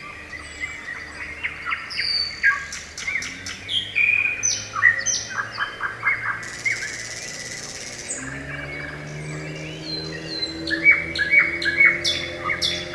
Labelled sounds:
Thrush Nightingale (Luscinia luscinia)
- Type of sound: song